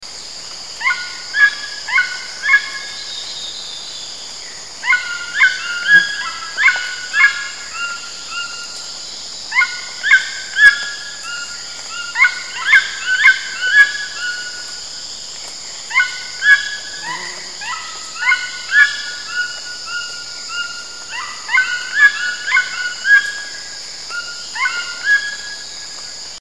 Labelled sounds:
White-throated Toucan (Ramphastos tucanus)
- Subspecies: tucanus
- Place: Saül, French Guiana
- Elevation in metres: 230
- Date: 2006-01-03